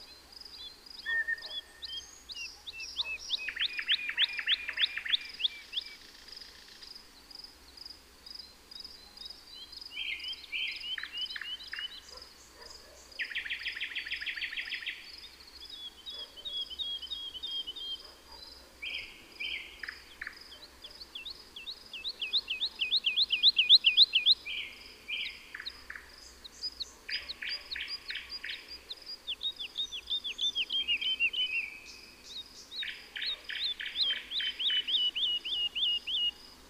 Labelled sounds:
Woodlark (Lullula arborea)
- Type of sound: song